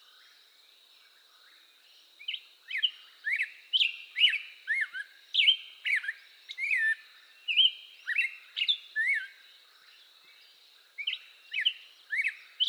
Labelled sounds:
Black-headed Grosbeak (Pheucticus melanocephalus)
- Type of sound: song